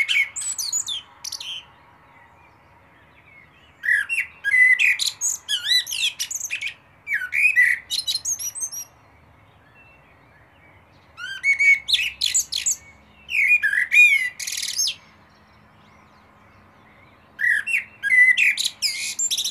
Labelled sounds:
Common Blackbird (Turdus merula)
- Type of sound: song